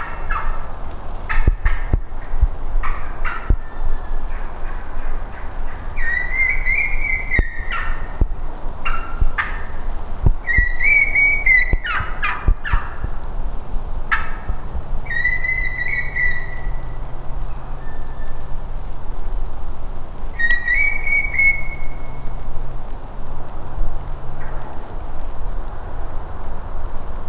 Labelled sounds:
Wild Turkey (Meleagris gallopavo)
- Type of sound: call